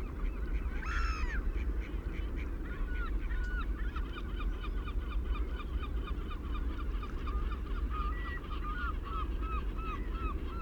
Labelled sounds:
Black-headed Gull (Chroicocephalus ridibundus)